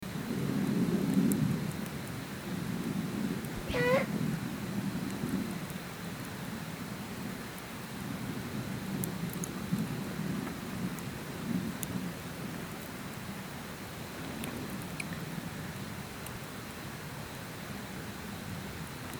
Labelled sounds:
Great Horned Owl (Bubo virginianus)
- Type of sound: Canyon Tree Frog, begging call, call
- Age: juvenile
- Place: Arizona, Yavapai County, Arizona, United States
- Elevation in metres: 1100
- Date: 2016-04-13 20:00
- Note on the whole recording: Camped near a small creek which drains into Wet Beaver Creek. Was sitting in camp with a bad case of the hiccups. I believe my hiccups just may have called in this owl with curiosity. I made three individual recordings. The owl consistently called on average every 30 seconds. The owl stayed high in a cottonwood tree top about 40 feet off the ground and about 80 feet from where I sat. It stayed for about 15 minutes. I had a bright flashlight, and briefly I spotlit the owl to see for sure what it was. That is how I knew it was a juvenile. Near the end of the recording the Canyon Tree Frogs started to sing just 40 feet away in the creek